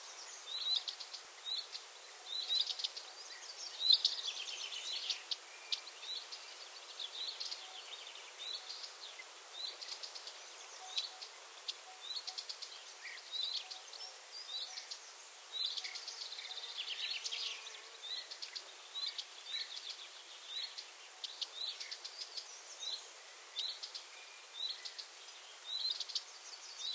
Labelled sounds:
Common Redstart (Phoenicurus phoenicurus)